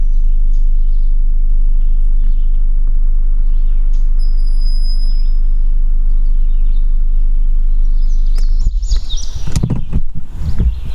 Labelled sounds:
Mourning Warbler (Geothlypis philadelphia)
- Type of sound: call
- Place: Mansfield Township (near Crystal Falls), Iron County, Michigan, United States
- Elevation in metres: 420
- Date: 2022-07-05 10:00
- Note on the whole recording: Unmodified recording. Heard bird calling the Pee-Tee Series (Nathan Pieplow's terminology) as I drove slowly along rural road, stopped the car and recorded it using the wand (shotgun) microphone out the car window. Bird was high in Northern White Pine trees and I did not see it. Dense fog earlier that morning, temp. about 63 degrees, dim light with sky very overcast